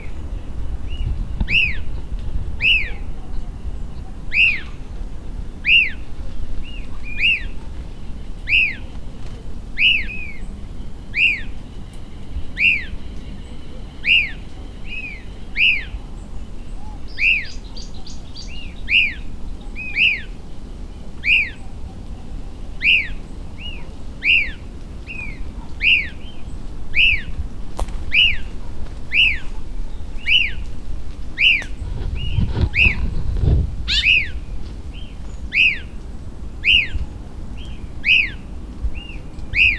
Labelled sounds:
White-crested Elaenia (Elaenia albiceps)
- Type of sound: song
- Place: Puerto Montt, Llanquihue, Los Lagos, Chile
- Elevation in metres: 80
- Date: 2024-03-23 08:30